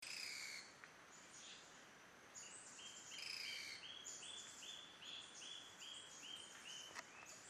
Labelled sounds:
Snethlage's Tody-Tyrant (Hemitriccus minor)
- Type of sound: song
- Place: Porto Estrela, Mato Grosso, Brazil
- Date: 2017-04-09 06:00